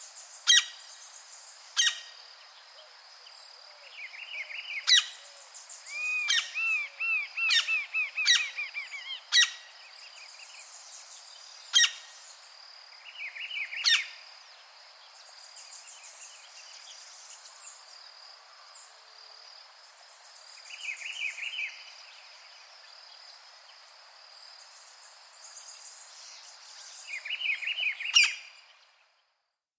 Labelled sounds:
Campo Flicker (Colaptes campestris)
- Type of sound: call
- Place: Parque Estadual Intervales, SP, Brazil
- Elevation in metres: 800
- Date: 2016-09-11 10:15